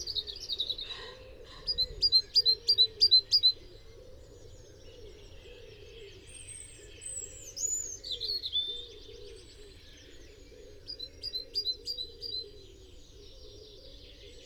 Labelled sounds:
Great Tit (Parus major)
- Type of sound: song